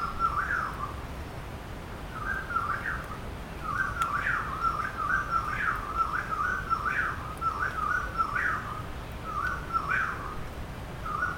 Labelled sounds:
Spotted Wood Quail (Odontophorus guttatus)
- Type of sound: song